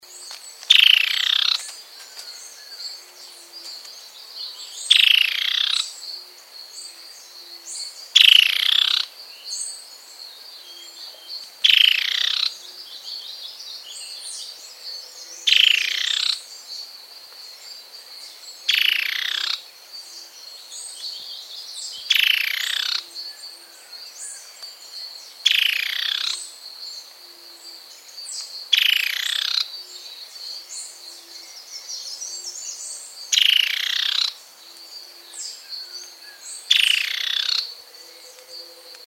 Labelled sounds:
Grey-headed Antbird (Ampelornis griseiceps)
- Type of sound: song
- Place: Ecuador Sozoranga, Loja, Ecuador
- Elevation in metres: 1700
- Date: 2003-01-25 08:30